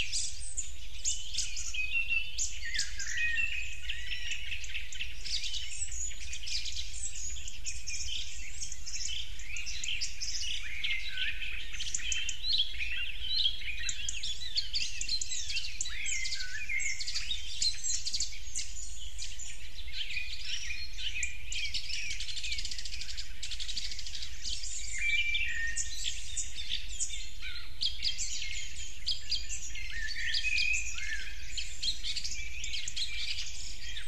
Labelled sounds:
Song Thrush (Turdus philomelos)
- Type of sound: song